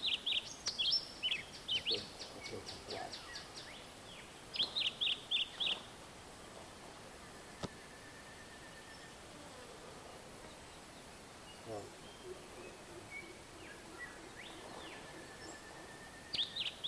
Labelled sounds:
Lemon-bellied Flyrobin (Microeca flavigaster)